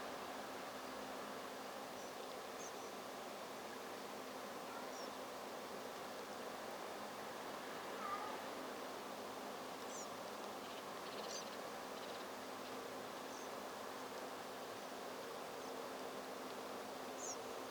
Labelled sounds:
European Pied Flycatcher (Ficedula hypoleuca)
- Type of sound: nocturnal flight call